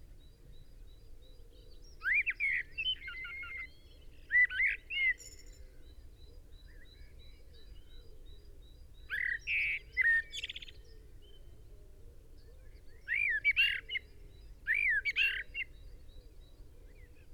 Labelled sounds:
Common Blackbird (Turdus merula)
- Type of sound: song